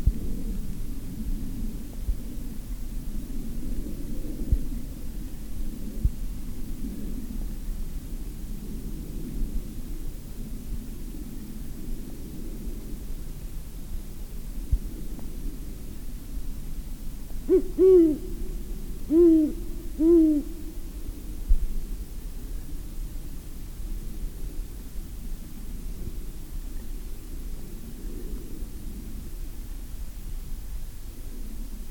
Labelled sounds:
Great Horned Owl (Bubo virginianus)
- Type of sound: song